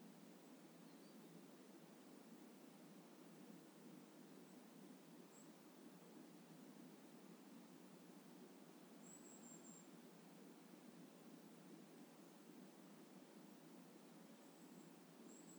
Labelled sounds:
Goldcrest (Regulus regulus)
- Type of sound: call